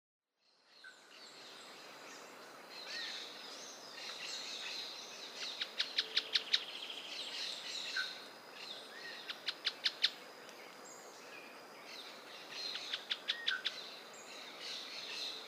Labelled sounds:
Mouse-colored Tapaculo (Scytalopus speluncae)
- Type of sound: song
- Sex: male
- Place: Intervales State Park. Carmo road, Brazil
- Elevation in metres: 900
- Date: 2013-12-27 07:11